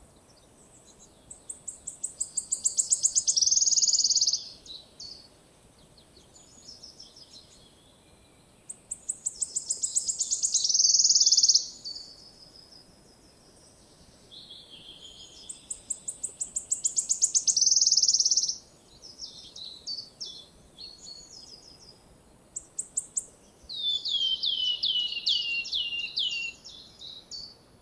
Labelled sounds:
Wood Warbler (Phylloscopus sibilatrix)
- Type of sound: song